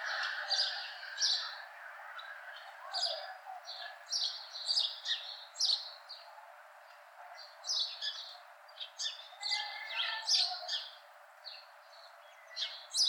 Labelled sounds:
Eurasian Tree Sparrow (Passer montanus)
- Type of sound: song